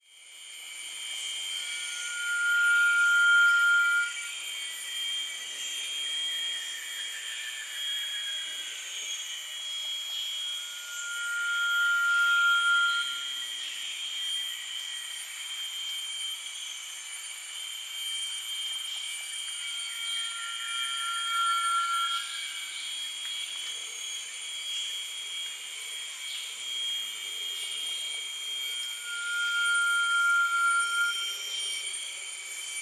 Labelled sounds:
Rail-babbler (Eupetes macrocerus)
- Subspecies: macrocerus
- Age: adult
- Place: Panti Bird Sanctuary, Johor, Malaysia
- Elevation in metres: 10
- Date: 2019-06-29 14:00